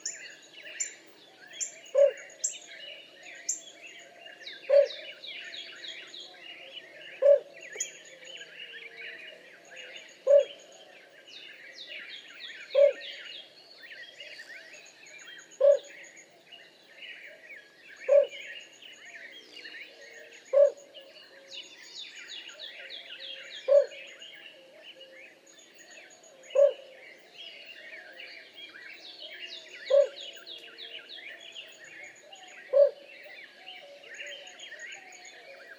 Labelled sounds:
Russet-crowned Motmot (Momotus mexicanus)
- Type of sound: call